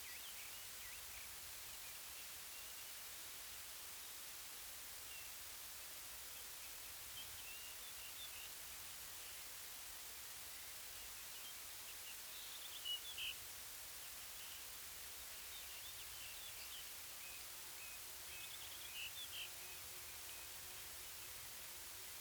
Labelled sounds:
Common Rock Thrush (Monticola saxatilis)
- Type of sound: song